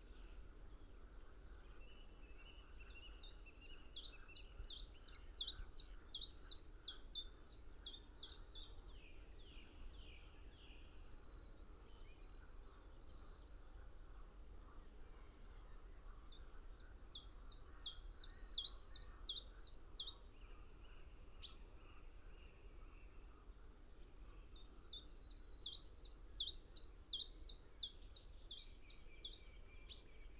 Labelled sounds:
Common Chiffchaff (Phylloscopus collybita)
- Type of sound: song